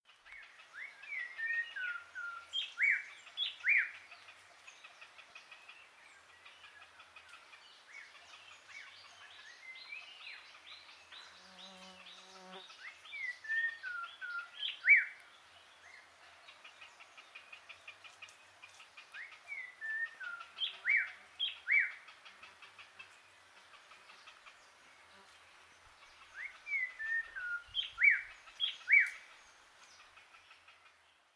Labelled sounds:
Rüppell's Robin-Chat (Cossypha semirufa)
- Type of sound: song
- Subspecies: intercedens
- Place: Maruri, Nairobi, Kenya
- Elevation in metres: 1600
- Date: 2015-12-06 10:00
- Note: Young Black-crowned Night-Herons begging in background